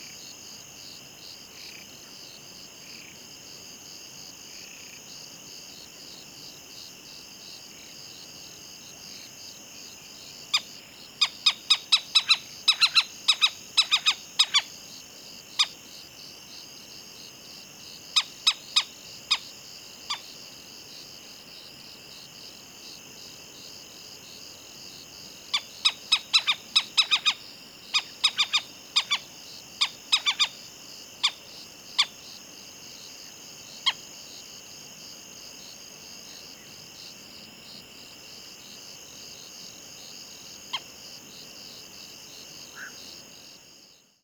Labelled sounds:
Little Owl (Athene noctua)
- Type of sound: call